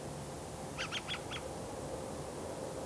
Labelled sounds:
Ring Ouzel (Turdus torquatus)
- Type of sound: nocturnal flight call
- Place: Amersfoort, Amersfoort, Utrecht, Netherlands
- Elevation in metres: 30
- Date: 2021-05-03 03:00